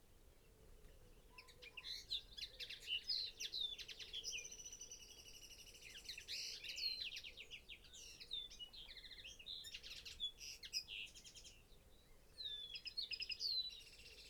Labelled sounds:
Common Linnet (Linaria cannabina)
- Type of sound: song